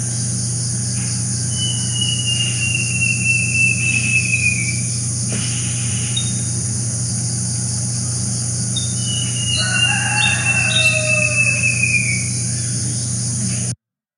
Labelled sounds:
Plaintive Cuckoo (Cacomantis merulinus)
- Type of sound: song
- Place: Compostela (near Barangay San Miguel), Compostela Valley, Davao Region, Philippines
- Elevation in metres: 90
- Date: 2022-03-19 05:00
- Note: Singing before sunrise